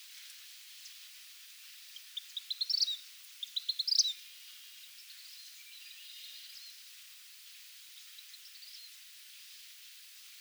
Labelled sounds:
Vermilion Flycatcher (Pyrocephalus obscurus)